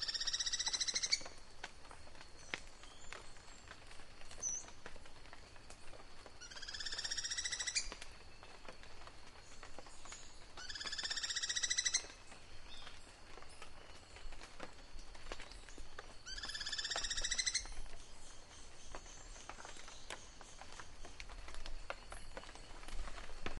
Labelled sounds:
White-throated Spadebill (Platyrinchus mystaceus)
- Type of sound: song